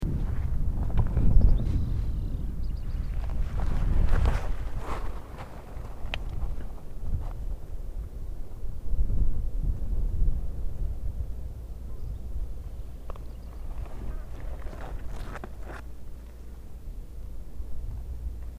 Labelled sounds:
Puna Pipit (Anthus brevirostris)
- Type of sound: song
- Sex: male
- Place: Abra Pampa, Cochinoca, Jujuy Province, Argentina
- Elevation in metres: 3500
- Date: 2013-01-20 12:00
- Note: Flight wing noise